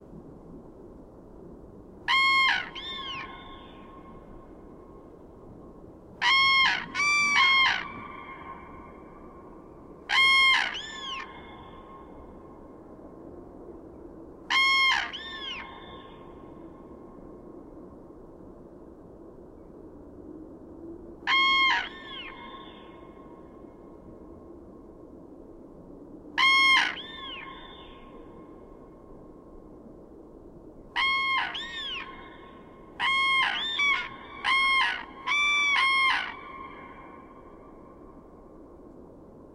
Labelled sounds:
Common Crane (Grus grus)
- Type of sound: song
- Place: Jönköping, Jönköpings län, Sweden
- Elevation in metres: 220
- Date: 2015-03-19 07:00